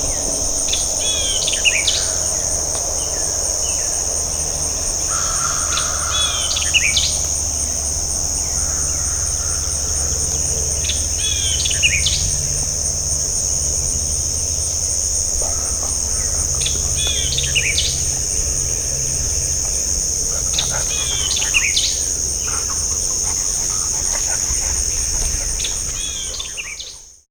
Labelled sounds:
White-eyed Vireo (Vireo griseus)
- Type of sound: call